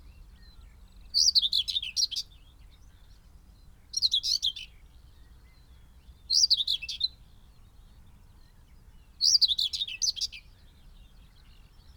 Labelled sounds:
Common Whitethroat (Curruca communis)
- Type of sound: song